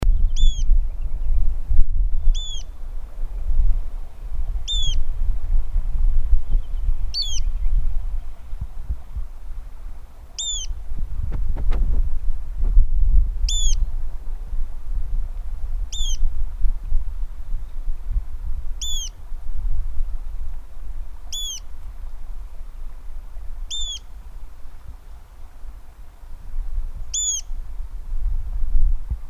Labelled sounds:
White-chinned Thistletail (Asthenes fuliginosa)
- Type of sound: call
- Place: Las Picotas, vereda Angosturas, California, Santander, Colombia
- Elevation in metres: 3500
- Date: 2009-06-16 07:00
- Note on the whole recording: Paramo matorral. Different individual from XC115785. Apparently a female calling from its nest